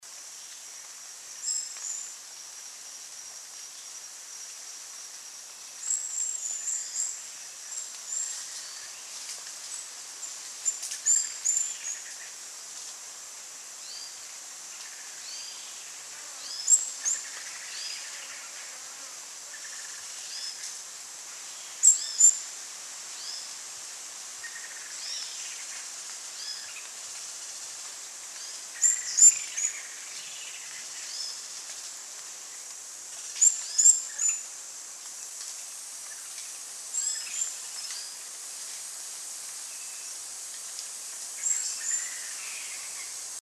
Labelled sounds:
Golden-spangled Piculet (Picumnus exilis)
- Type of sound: song
- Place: Estação Ecológica de Murici, Murici, Alagoas, Brazil
- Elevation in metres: 600
- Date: 2017-04-15 11:20
- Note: DCB 733-1